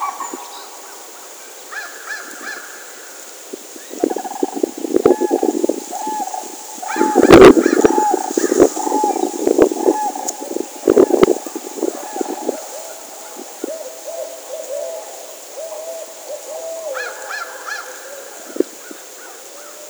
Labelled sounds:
Sandhill Crane (Antigone canadensis)
- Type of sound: song